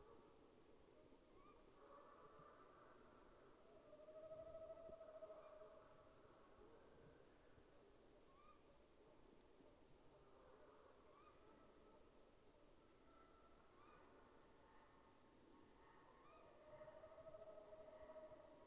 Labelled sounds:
Tawny Owl (Strix aluco)